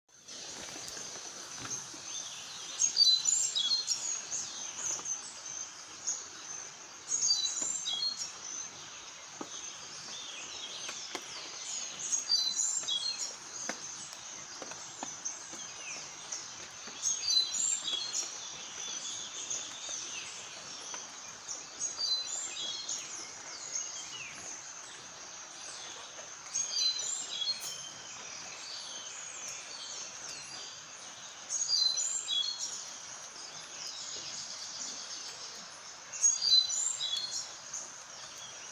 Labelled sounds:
Orange-billed Nightingale-Thrush (Catharus aurantiirostris)
- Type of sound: song
- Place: El Valle de Antón, Coclé Province, Panama
- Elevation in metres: 600
- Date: 2021-06-18 06:09